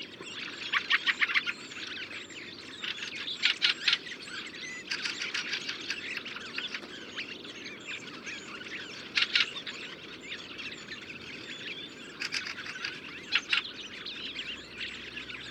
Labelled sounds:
Fieldfare (Turdus pilaris)